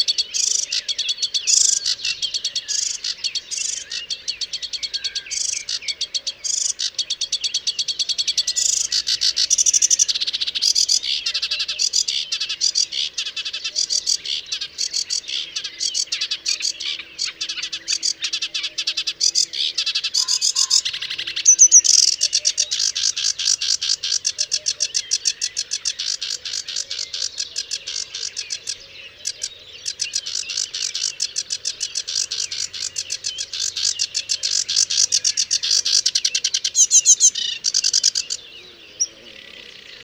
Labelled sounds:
Sedge Warbler (Acrocephalus schoenobaenus)
- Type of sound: song